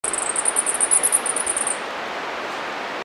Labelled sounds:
Ruddy Treerunner (Margarornis rubiginosus)
- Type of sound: call
- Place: Copey District, Dota, San José, Costa Rica
- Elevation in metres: 2600
- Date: 2019-07-24 08:30